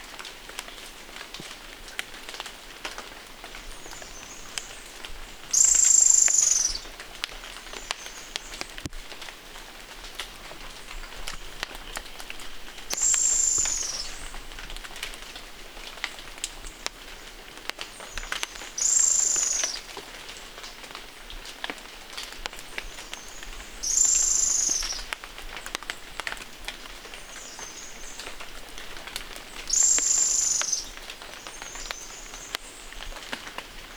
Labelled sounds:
Spotted Barbtail (Premnoplex brunnescens)
- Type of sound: song